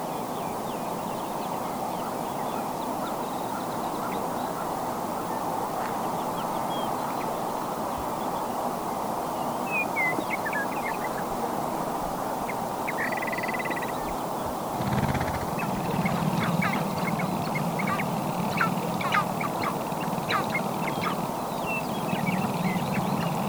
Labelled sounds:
Sharp-tailed Grouse (Tympanuchus phasianellus)
- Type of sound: display at lek